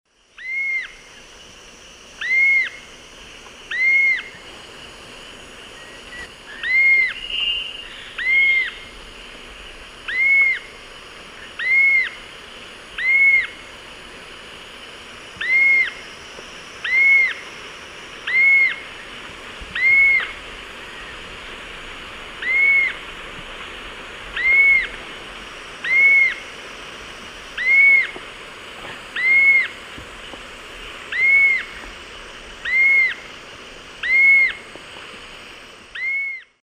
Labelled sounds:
Purplish Jacamar (Galbula chalcothorax)
- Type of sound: call
- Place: Sucumbíos: 'Sacha Lodge', n bank Río Napo, Ecuador
- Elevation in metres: 220
- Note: Moore et al. 2013: Bird Sounds of Ecuador DVD Nest-building pair